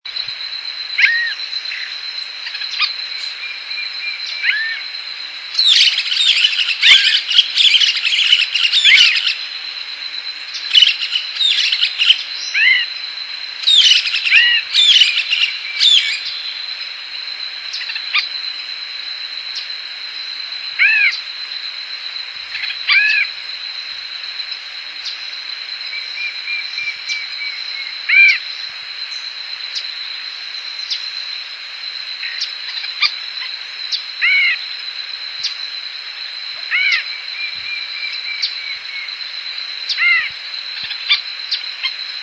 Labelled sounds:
Rufous-capped Antshrike (Thamnophilus ruficapillus)
- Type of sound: call
- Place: Taquaril - Petrópolis - RJ, Brazil
- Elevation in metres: 1000
- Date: 2007-04-22 06:40